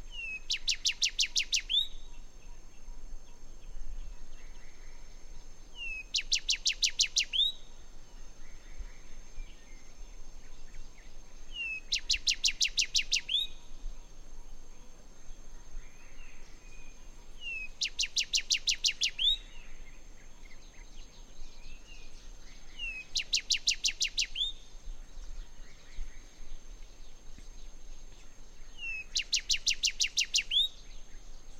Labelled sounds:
Cinnamon Bracken Warbler (Bradypterus cinnamomeus)
- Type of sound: song